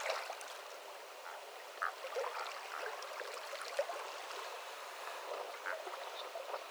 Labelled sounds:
Red-breasted Merganser (Mergus serrator)
- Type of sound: call
- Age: adult
- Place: Argol, Finistere, Brittany, France
- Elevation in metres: 0
- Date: 2024-01-07 10:30
- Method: in the hand